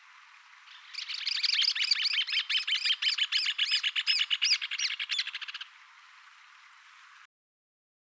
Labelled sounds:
Rufous Hornero (Furnarius rufus)
- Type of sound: call, duet, song
- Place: Los Gigantes, Cruz del Eje, Córdoba, Argentina
- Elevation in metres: 1700
- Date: 2023-07-27 15:30